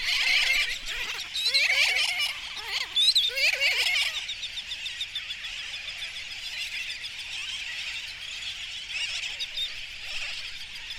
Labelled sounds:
Sooty Tern (Onychoprion fuscatus)
- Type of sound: call